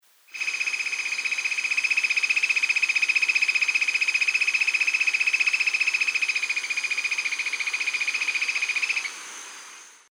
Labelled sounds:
Chestnut-winged Hookbill (Ancistrops strigilatus)
- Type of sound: song
- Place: Reserva Extrativista Alto Juruá. Foz do Tejo, Brazil
- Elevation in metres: 220
- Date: 1999-10-01 11:52
- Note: Terra firme forest. After playback. First notes missing